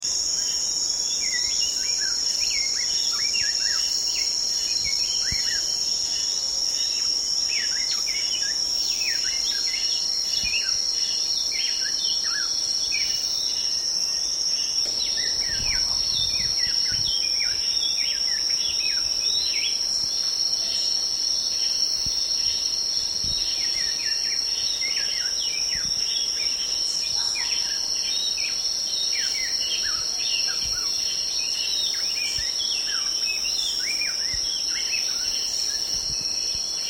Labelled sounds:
Sooty-headed Wren (Pheugopedius spadix)
- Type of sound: song
- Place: cloud forest at Pirre Camp, Cerro Pirre, Darien, Panama
- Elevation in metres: 1300
- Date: 2009-06-25 18:00
- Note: I have only heard this song variant around dusk